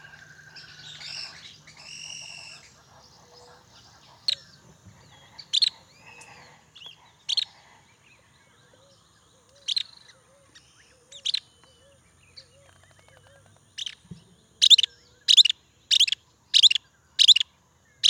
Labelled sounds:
Tawny-crowned Pygmy Tyrant (Euscarthmus meloryphus)
- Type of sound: song
- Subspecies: paulus
- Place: Piedras, Tolima, Colombia
- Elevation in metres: 650
- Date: 2022-04-17 08:06
- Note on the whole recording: Same individual as XC716457